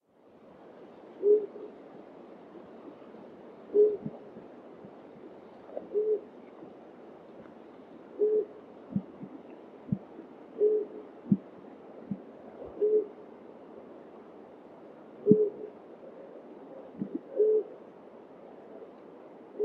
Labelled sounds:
Flammulated Owl (Psiloscops flammeolus)
- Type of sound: song
- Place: Dry Canyon, Cache Co., UT, United States
- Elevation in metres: 2100
- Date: 2013-06-21 21:49